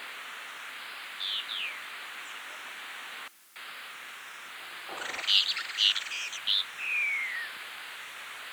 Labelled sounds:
Plain-crested Elaenia (Elaenia cristata)
- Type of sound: call
- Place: Rio dos Frades, Trancoso, Bahia, Brazil
- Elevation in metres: 50
- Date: 1997-09-20 6:20
- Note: DCB 181-5, interaction calls between two Elaenias after play-back